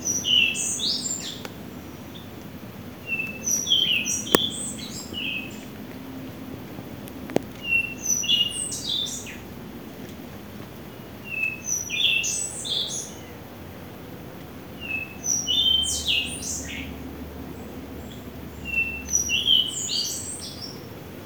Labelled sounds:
Rufous-brown Solitaire (Cichlopsis leucogenys)
- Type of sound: song